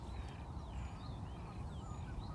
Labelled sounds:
Common Pochard (Aythya ferina)
- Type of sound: flight call
- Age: adult
- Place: 1st screen at Otmoor RSPB, Oxfordshire, England, United Kingdom
- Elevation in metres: 60
- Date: 2023-04-08 09:00
- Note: Flight calls from birds towards back of lagoon